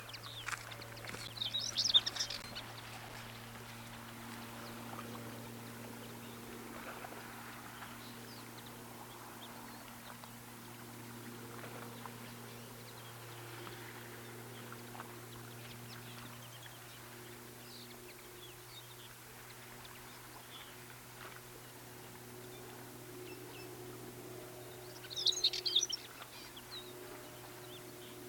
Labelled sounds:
European Stonechat (Saxicola rubicola)
- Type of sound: song
- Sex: male
- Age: adult
- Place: Arrondissement de Calvi (near Lumio), Haute-Corse, Corse, France
- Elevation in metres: 10
- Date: 2022-10-04 16:00
- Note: same as XC756397